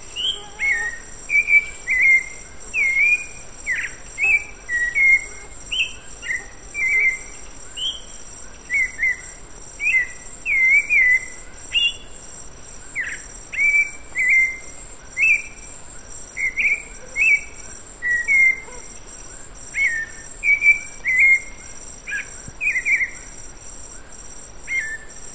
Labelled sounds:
Hauxwell's Thrush (Turdus hauxwelli)
- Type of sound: song